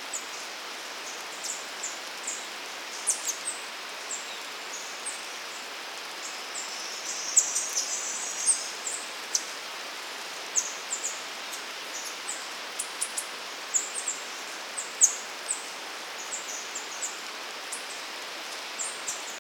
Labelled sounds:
Blue-browed Tanager (Tangara cyanotis)
- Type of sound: call